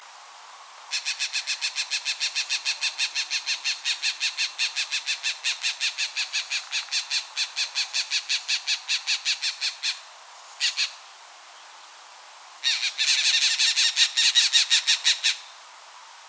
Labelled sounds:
Green Jay (Cyanocorax luxuosus)
- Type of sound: call
- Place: Bentsen-Rio Grande Valley State Park, Hidalgo County, Texas, United States
- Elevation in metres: 40
- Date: 2016-10-14 14:55
- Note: Two birds calling at end of recording. High pass filter (1000Hz, 24dB roll off); Amplified (25dB)